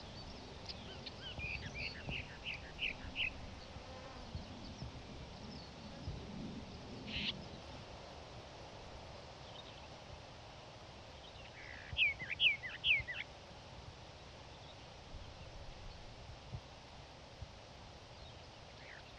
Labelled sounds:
Western Orphean Warbler (Curruca hortensis)
- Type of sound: song
- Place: Cipières, France
- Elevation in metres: 1200
- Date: 2011-05-21